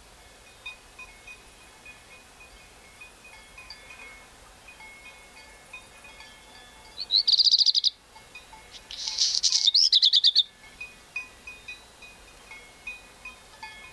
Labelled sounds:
Black Redstart (Phoenicurus ochruros)
- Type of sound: song